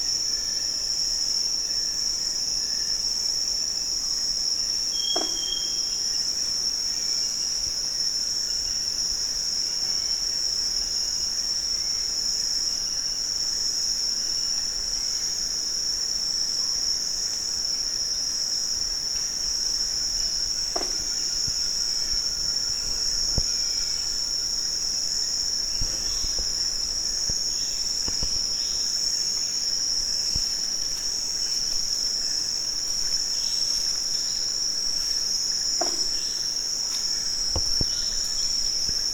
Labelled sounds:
Green-breasted Pitta (Pitta reichenowi)
- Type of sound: call